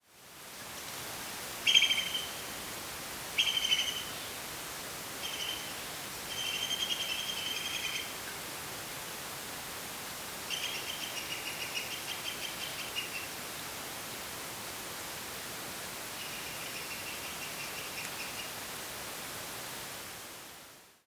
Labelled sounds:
Iberian Green Woodpecker (Picus sharpei)
- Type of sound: alarm call, flight call
- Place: Tanoeiro, Castro Marim, Faro, Portugal
- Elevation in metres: 80
- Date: 2020-02-17 17:49
- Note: Recorder left to record in the garden. Recorder: Zoom H1n. Windscreen: Zoom WSU-1 Editing: Audacity (High-pass filter 1500Hz/6dB, sound normalized to -3dB)